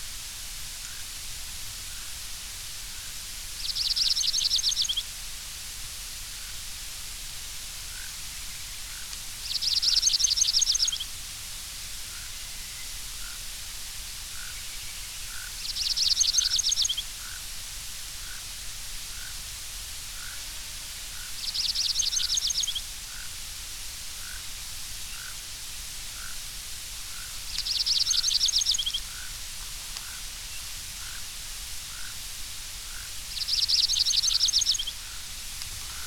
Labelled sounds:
Ochre-breasted Pipit (Anthus nattereri)
- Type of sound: song